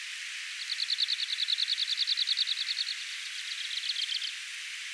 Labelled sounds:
Arctic Warbler (Phylloscopus borealis)
- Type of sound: song
- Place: Baikal Ringing Station, Tankhoy, Irkutsk, Russian Federation
- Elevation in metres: 440
- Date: 2018-06-06 08:47